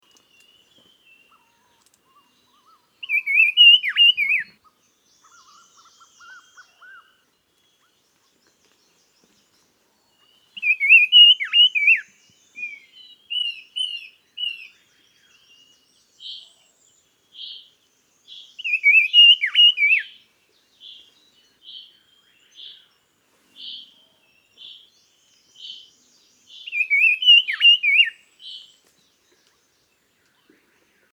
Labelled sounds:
Sikkim Wedge-billed Babbler (Stachyris humei)
- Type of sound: call, song
- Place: Bompu Camp, Eaglenest, Arunachal Pradesh, India
- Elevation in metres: 1900
- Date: 2019-04-24 05:30